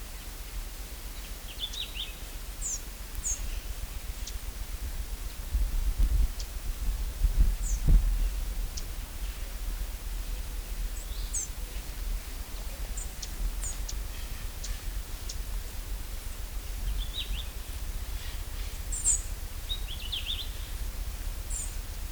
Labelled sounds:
Short-billed Honeycreeper (Cyanerpes nitidus)
- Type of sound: call